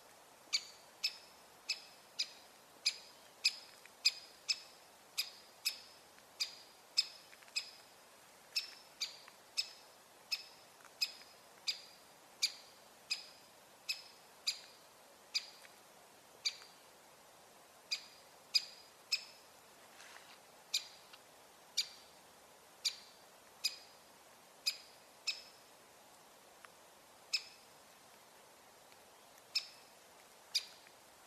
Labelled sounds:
Great Spotted Woodpecker (Dendrocopos major)
- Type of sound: call